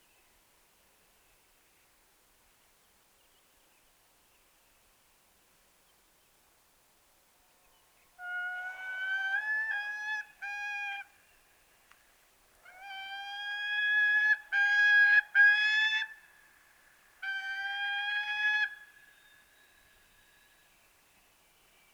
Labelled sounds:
Gyrfalcon (Falco rusticolus)
- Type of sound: call